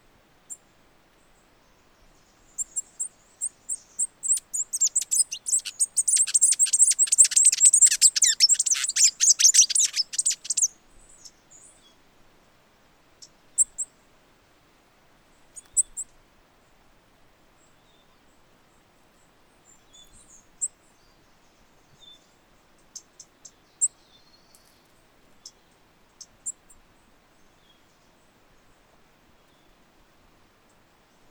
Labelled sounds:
Black-headed Hemispingus (Pseudospingus verticalis)
- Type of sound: song